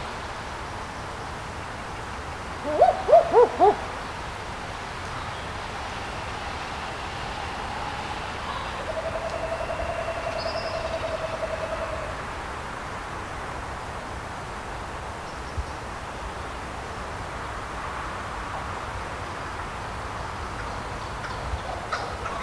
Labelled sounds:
Barking Owl (Ninox connivens)